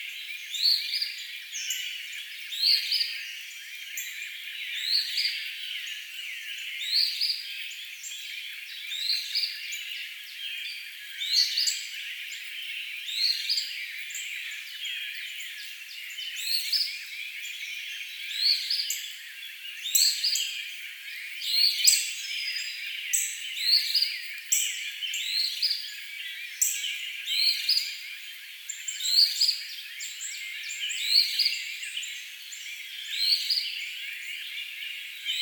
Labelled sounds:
Eastern Phoebe (Sayornis phoebe)
- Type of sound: song
- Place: Hendrix Habitat - Fairview, Williamson County, Tennessee, United States
- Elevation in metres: 260
- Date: 2020-05-28 05:00